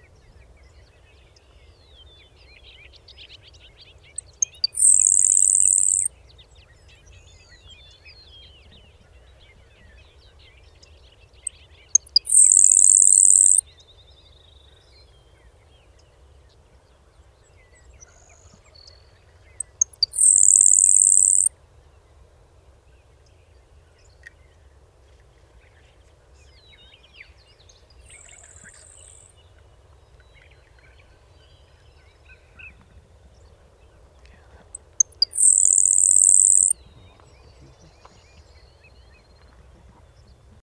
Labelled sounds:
Grasshopper Sparrow (Ammodramus savannarum)
- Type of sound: song